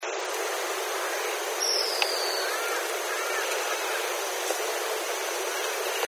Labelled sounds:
Plain Inezia (Inezia inornata)
- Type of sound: song
- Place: Fazenda Planicie, Vila Bela da Santíssima Trindade, MT, Brazil
- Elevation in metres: 235
- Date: 2009-06-15 10:15
- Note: Record cut, heavily amplified